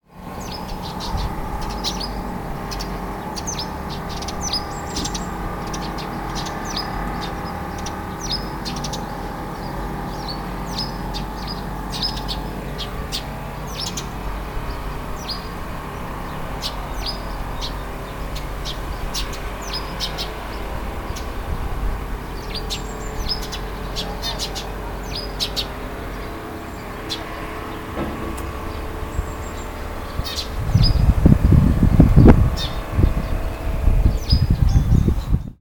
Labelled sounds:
Eurasian Tree Sparrow (Passer montanus)
- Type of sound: call
- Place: Turku, Southwest Finland, Finland
- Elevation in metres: 20
- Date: 2021-05-14 09:37